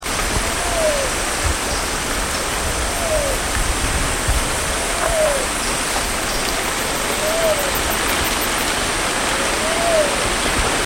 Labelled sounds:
Blue-capped Fruit Dove (Ptilinopus monacha)
- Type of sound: song
- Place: Foli, Halmahera, Indonesia
- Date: 2006-09-07